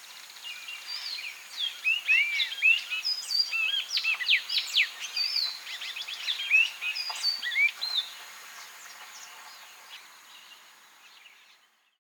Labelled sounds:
Large-billed Seed Finch (Sporophila crassirostris)
- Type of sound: song